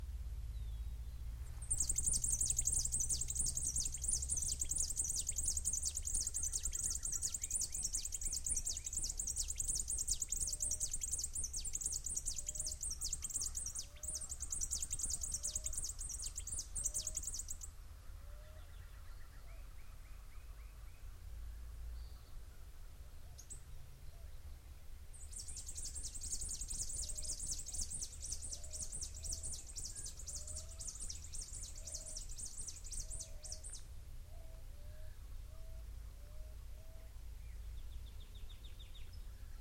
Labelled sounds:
Black-chested Sparrow (Peucaea humeralis)
- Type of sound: song
- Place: KM 17.7 near Xochipala, Xochipala - La Laguna highway, Guerrero, Mexico
- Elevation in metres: 1382
- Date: 2010-06-14 7:47